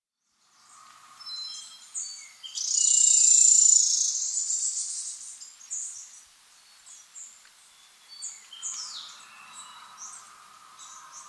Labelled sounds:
Spotted Barbtail (Premnoplex brunnescens)
- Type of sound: song
- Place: Abra Patricia road, San Martín, Peru
- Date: 2007-12-30 11:30
- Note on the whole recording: (Archiv. tape 523 side A track 207 seq. A)